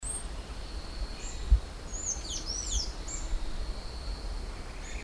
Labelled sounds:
Golden-chevroned Tanager (Thraupis ornata)
- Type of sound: song
- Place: Parque Nacional Itatiaia (Hotel Simon), Rio de Janeiro, Brazil
- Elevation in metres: 1080
- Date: 2004-02-19